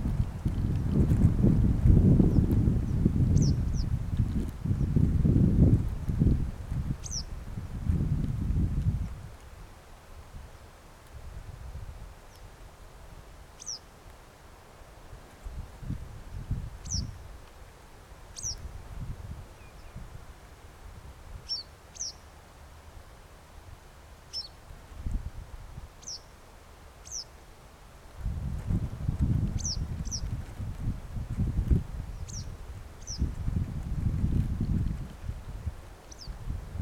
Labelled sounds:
Eastern Yellow Wagtail (Motacilla tschutschensis)